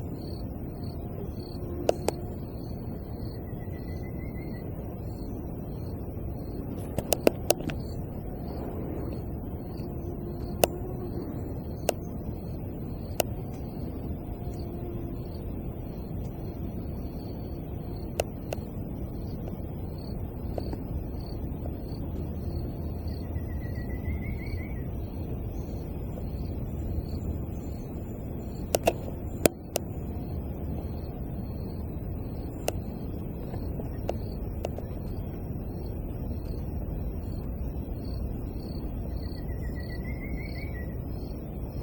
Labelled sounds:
Rusty-breasted Antpitta (Grallaricula ferrugineipectus)
- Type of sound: song